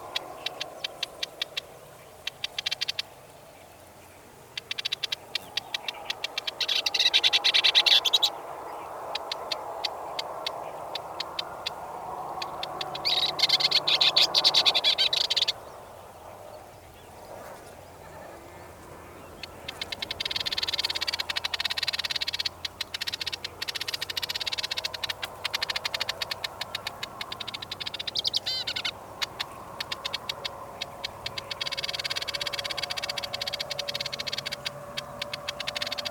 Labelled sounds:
Sykes's Warbler (Iduna rama)
- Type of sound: alarm call